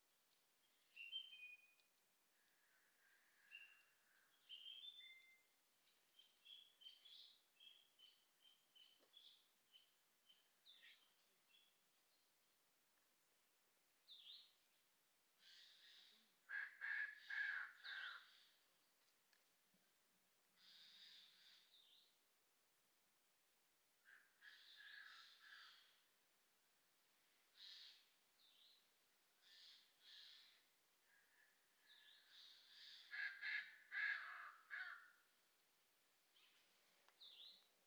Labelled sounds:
Koklass Pheasant (Pucrasia macrolopha)
- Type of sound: song